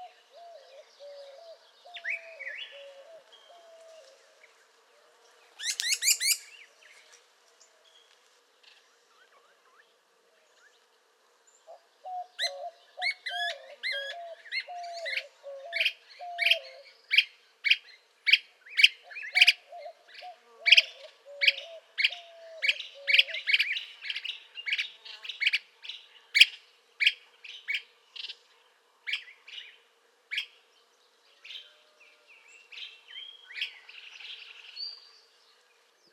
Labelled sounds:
Nutting's Flycatcher (Myiarchus nuttingi)
- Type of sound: call